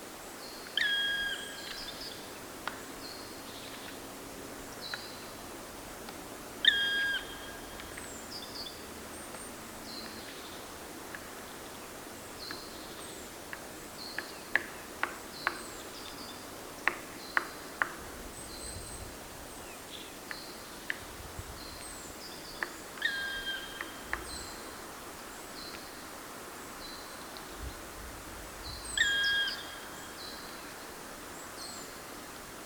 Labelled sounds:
Black Woodpecker (Dryocopus martius)